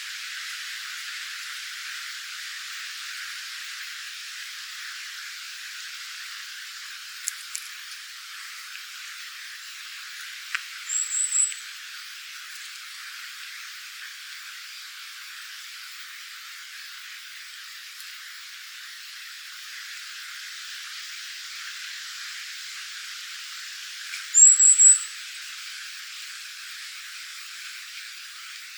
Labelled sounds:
Goldcrest (Regulus regulus)
- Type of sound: call